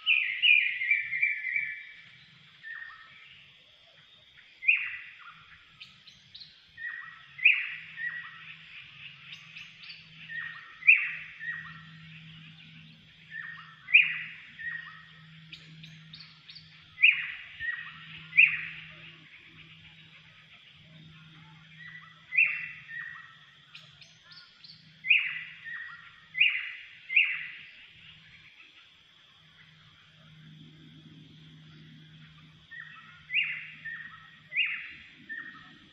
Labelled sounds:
Rüppell's Robin-Chat (Cossypha semirufa)